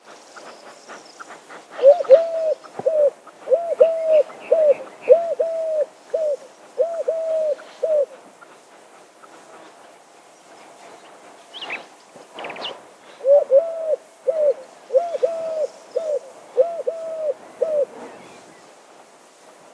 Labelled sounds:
Eurasian Collared Dove (Streptopelia decaocto)
- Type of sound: song
- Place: Aumelas, Hérault, Occitanie, France
- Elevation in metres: 200
- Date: 2017-04-22 15:00